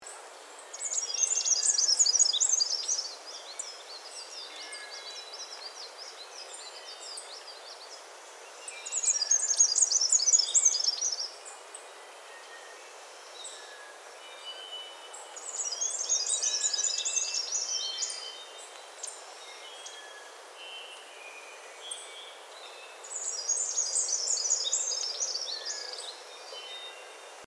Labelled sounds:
Ochraceous Wren (Troglodytes ochraceus)
- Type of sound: song
- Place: Sendero Los Quetzales, Chiriqui Province, Panama
- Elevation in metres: 2300
- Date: 2009-03-21 14:30